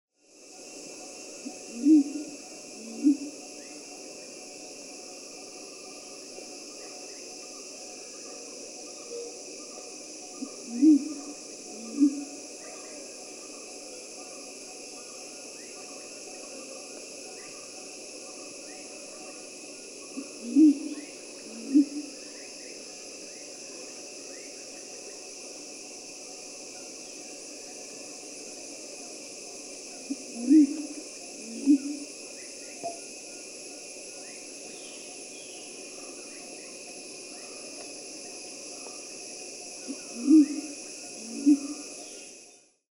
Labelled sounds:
Malabar Imperial Pigeon (Ducula cuprea)
- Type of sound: song
- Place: Thattekad Bird Sanctuary--Urulanthanni, Idukki County, Kerala, India
- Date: 2017-04-11 8:00